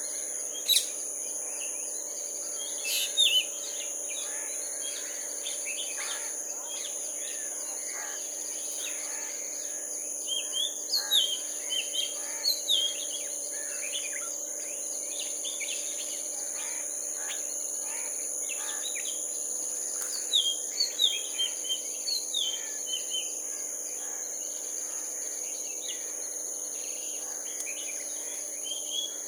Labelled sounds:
Black Drongo (Dicrurus macrocercus)
- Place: Bhandup Pumping Stn., Mumbai Suburban, Maharashtra, India
- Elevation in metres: 0
- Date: 2020-10-02 09:30
- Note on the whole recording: The call was unusual and possibly the bird was a juvenile